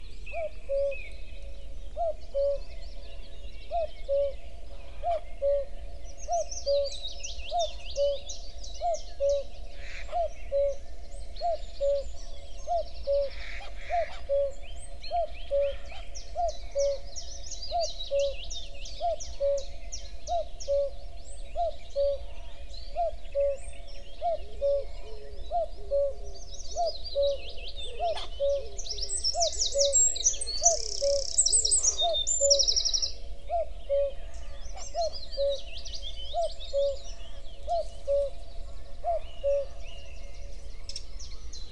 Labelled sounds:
Common Cuckoo (Cuculus canorus)
- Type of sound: song
- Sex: male
- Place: Bishops Wood, near Chipnall, Shropshire/Staffordshire, England, United Kingdom
- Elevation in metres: 140
- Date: 2020-05-14 07:00